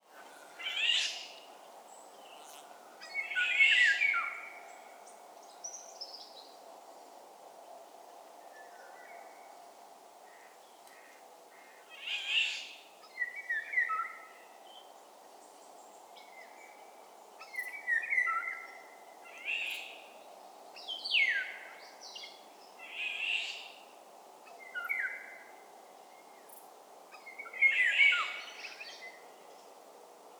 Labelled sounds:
Eurasian Golden Oriole (Oriolus oriolus)
- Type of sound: call, song
- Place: Ravlunda skjutfält, Skåne, Sweden
- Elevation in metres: 30
- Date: 2018-07-30 06:00